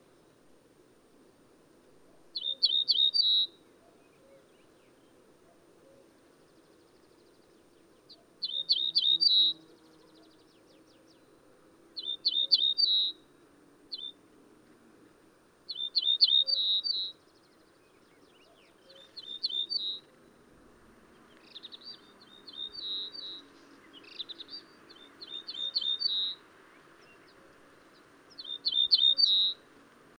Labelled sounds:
Ortolan Bunting (Emberiza hortulana)